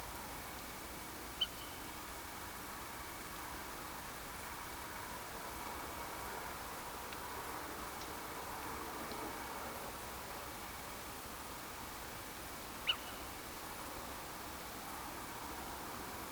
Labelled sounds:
Little Owl (Athene noctua)
- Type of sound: alarm call, call
- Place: Davron, Yvelines, Île-de-France, France
- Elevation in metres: 110
- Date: 2021-09-03 06:00